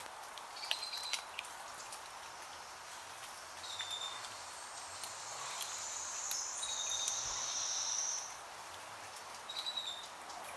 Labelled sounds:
Virginia Rail (Rallus limicola)
- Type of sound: call
- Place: Neah Bay, Clallam County, Washington, United States
- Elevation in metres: 0
- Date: 2019-11-10 08:00